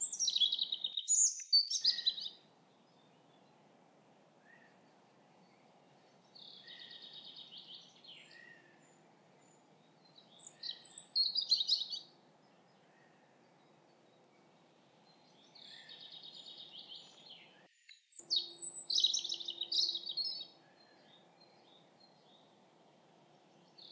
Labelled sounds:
European Robin (Erithacus rubecula)
- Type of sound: song